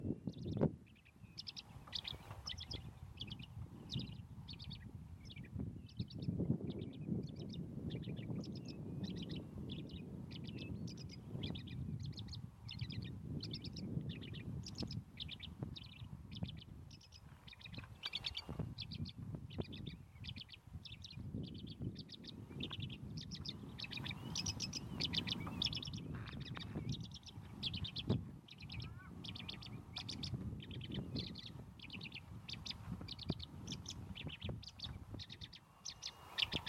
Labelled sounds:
Melodious Lark (Mirafra cheniana)
- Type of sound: song
- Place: Westend, near Jagersfontein rd, Free State, South Africa
- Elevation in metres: 1400
- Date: 2017-10-07 01:30
- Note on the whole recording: Birds singing from fence in grassland habitat